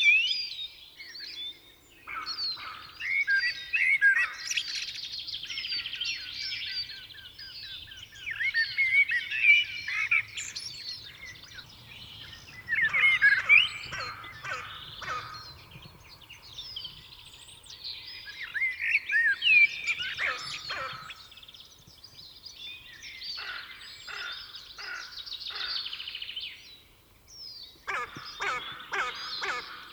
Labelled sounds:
Common Blackbird (Turdus merula)
- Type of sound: song